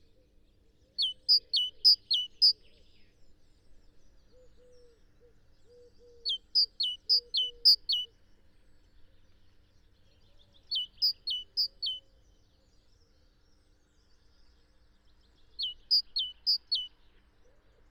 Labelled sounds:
Great Tit (Parus major)
- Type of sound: song